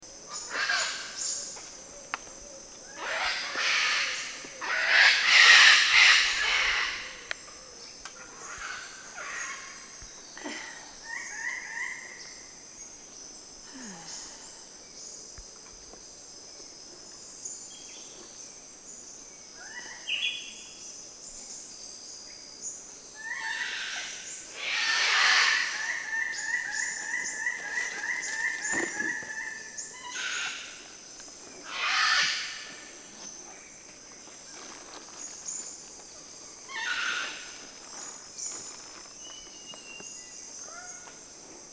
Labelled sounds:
Sulphur-crested Cockatoo (Cacatua galerita)
- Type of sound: call
- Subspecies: triton
- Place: Nimbokrang, Papua, Indonesia
- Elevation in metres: 70
- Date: 2014-07-28 12:19